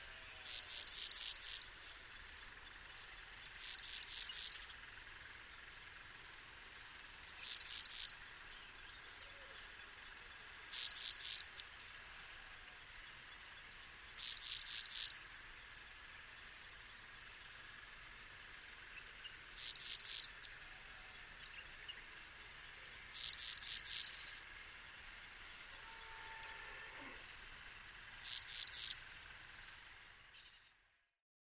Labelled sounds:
Delicate Prinia (Prinia lepida)
- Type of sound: song